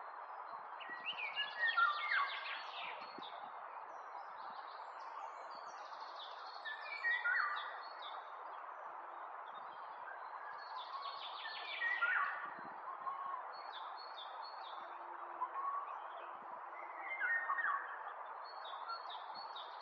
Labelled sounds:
Eurasian Golden Oriole (Oriolus oriolus)
- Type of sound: song